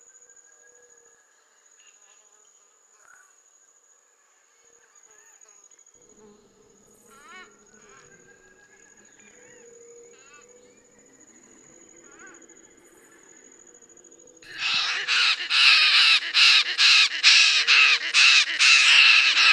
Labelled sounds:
Chestnut-fronted Macaw (Ara severus)
- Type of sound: call